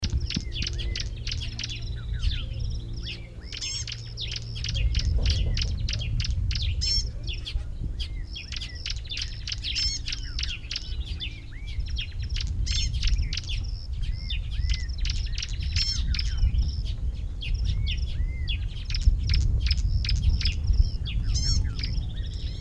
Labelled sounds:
Grey-backed Camaroptera (Camaroptera brevicaudata)
- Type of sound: call
- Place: Mweya, Queen Elizabeth National Park, Kasese, Western Region, Uganda
- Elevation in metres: 950
- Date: 2018-01-27 18:00